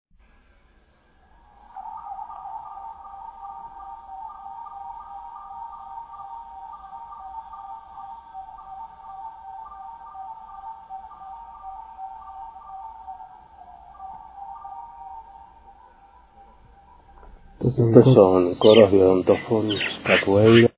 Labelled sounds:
Spot-winged Wood Quail (Odontophorus capueira)
- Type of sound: song
- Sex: female, male
- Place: Reserva Esmeralda, Guaraní, Misiónes, Argentina
- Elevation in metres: 400
- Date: 2004-11-29 19:30
- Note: Choruses of distant wood-quail groups